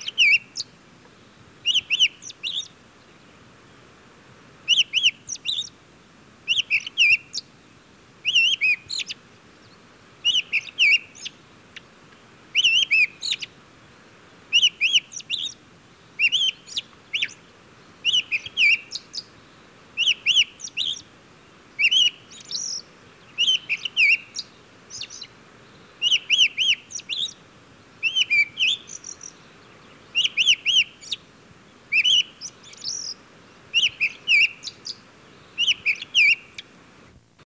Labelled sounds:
Chiguanco Thrush (Turdus chiguanco)
- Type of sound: song